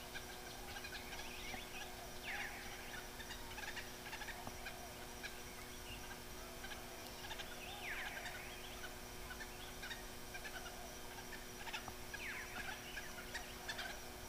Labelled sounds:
Black-headed Woodpecker (Picus erythropygius)
- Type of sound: call